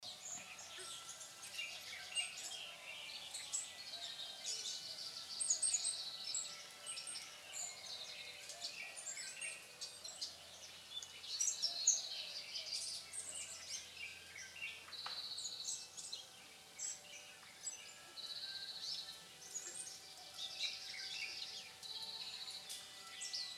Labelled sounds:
Asian Brown Flycatcher (Muscicapa dauurica)
- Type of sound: subsong
- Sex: male
- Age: adult
- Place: Yingzhou Park (North Gate) (near Shanghai), Shang Hai Shi, China
- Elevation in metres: 0
- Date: 2014-05-16 06:29